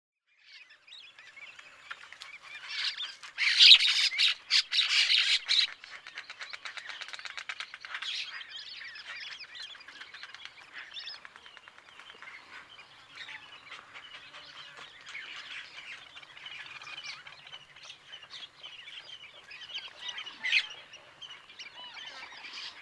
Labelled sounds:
Bank Myna (Acridotheres ginginianus)
- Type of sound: call
- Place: Keoladeo National Park, Bharatpur, Rajasthan, India
- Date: 2019-04-06 10:00